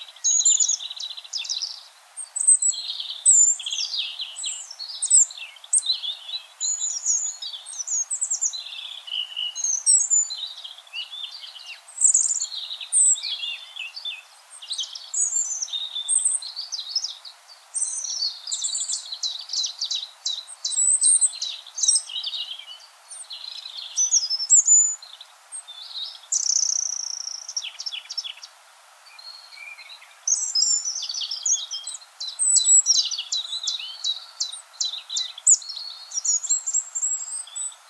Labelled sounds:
European Robin (Erithacus rubecula)